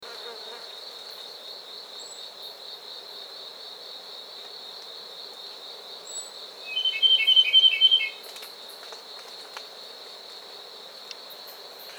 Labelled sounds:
Ryukyu Robin (Larvivora komadori)
- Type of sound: song
- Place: Yuwandake area, Amami Island, Japan
- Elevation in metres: 550
- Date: 2013-06-16 09:23